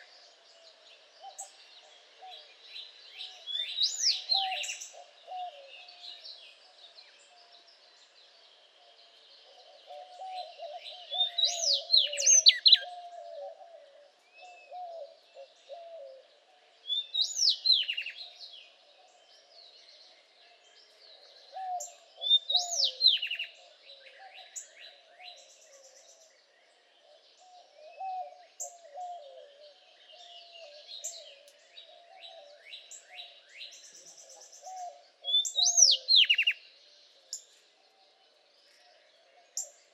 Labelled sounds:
Happy Wren (Pheugopedius felix)
- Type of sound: song